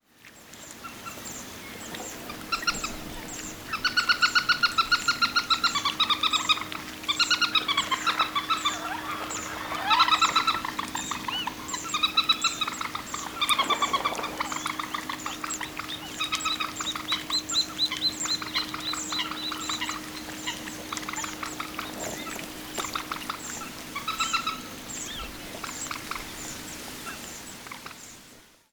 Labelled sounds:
Little Grebe (Tachybaptus ruficollis)
- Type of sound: alarm call
- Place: Marjal dels Moros (Sagunt), Valencia, Comunidad Valenciana, Spain
- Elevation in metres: 0
- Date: 2020-06-23 09:22